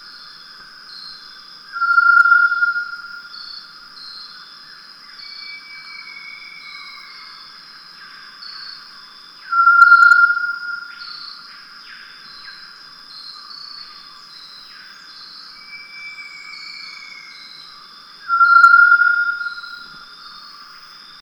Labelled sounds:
Solitary Tinamou (Tinamus solitarius)
- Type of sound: song